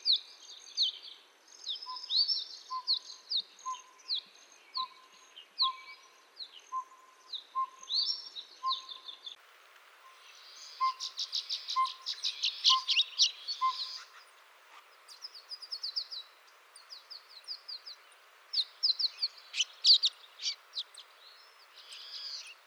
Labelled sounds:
Violet-green Swallow (Tachycineta thalassina)
- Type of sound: flight call